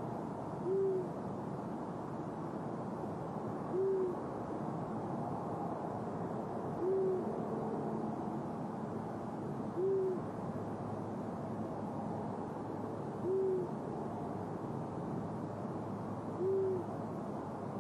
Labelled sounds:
Long-eared Owl (Asio otus)
- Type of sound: song